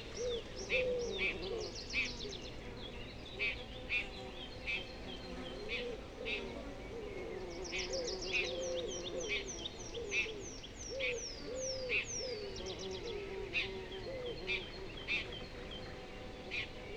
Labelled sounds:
Red-backed Shrike (Lanius collurio)
- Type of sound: song